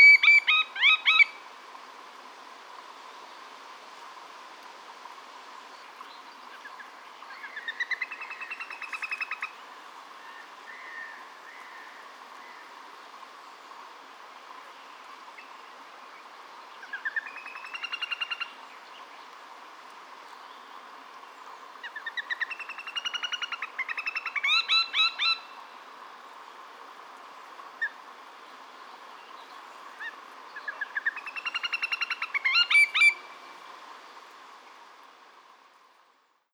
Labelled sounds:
Little Grebe (Tachybaptus ruficollis)
- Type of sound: alarm call